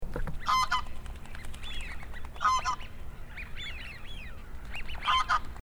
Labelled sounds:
Greylag Goose (Anser anser)
- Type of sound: call
- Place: Great Britain (near Caldecott), Leicestershire, England, United Kingdom
- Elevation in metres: 70
- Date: 2020-12-17 10:30
- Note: Three calls from single bird on water; Wigeon in background